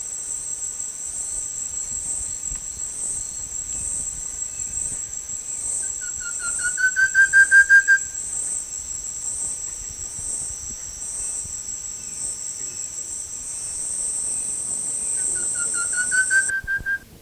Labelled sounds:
Thicket Antpitta (Hylopezus dives)
- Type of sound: song